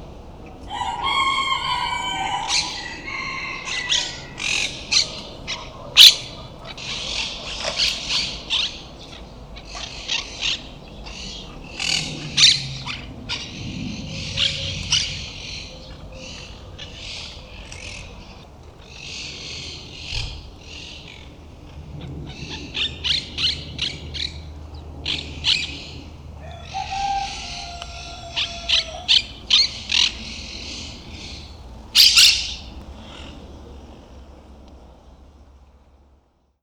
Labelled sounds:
Monk Parakeet (Myiopsitta monachus)
- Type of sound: call